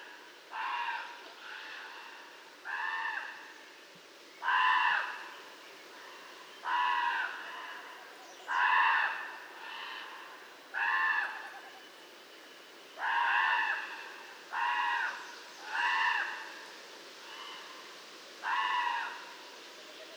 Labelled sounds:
Northern Raven (Corvus corax)
- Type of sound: call